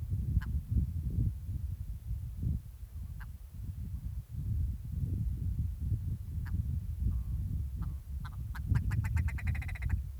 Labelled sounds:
Willow Ptarmigan (Lagopus lagopus)
- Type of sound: call
- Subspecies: scotica
- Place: Craven District (near Clapham), North Yorkshire, England, United Kingdom
- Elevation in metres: 300
- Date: 2024-01-03 14:00